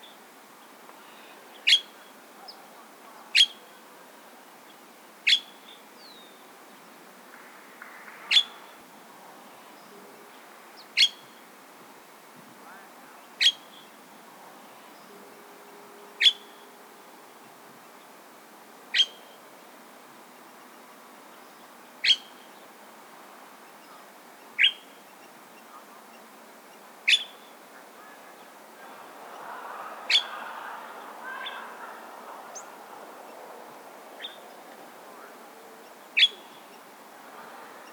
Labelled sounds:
California Thrasher (Toxostoma redivivum)